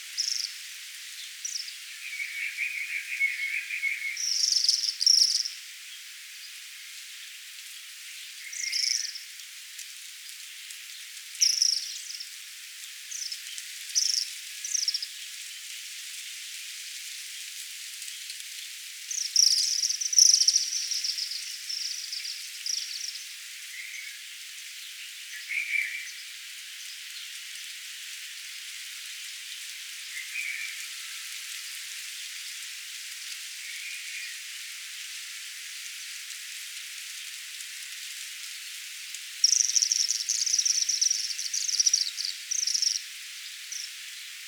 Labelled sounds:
African Palm Swift (Cypsiurus parvus)
- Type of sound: call